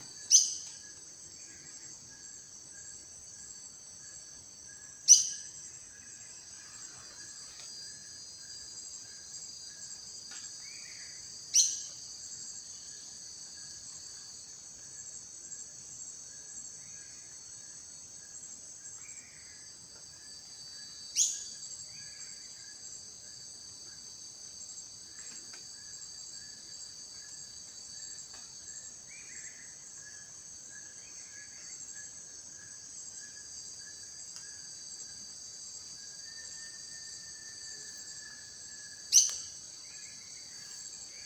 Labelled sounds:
Scaly-throated Leaftosser (Sclerurus guatemalensis)
- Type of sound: call
- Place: Pipeline Road, Soberania National Park, Panama
- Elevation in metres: 70
- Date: 2020-07-16 08:03
- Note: ID by Nando Quiroz (see my earlier recordings of similar calls: XC470710 and XC576461)